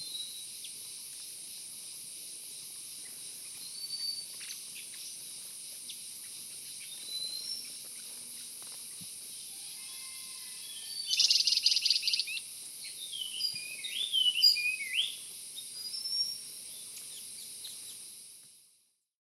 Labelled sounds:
Mountain Fulvetta (Alcippe peracensis)
- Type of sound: song